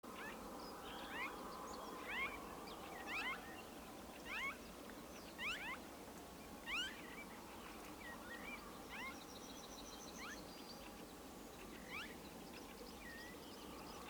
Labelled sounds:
Western Marsh Harrier (Circus aeruginosus)
- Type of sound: flight call
- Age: adult
- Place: Novye Igiti, Krasnoarmeysky District, Chuvashia Republic, Russian Federation
- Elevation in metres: 70
- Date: 2023-04-17 05:00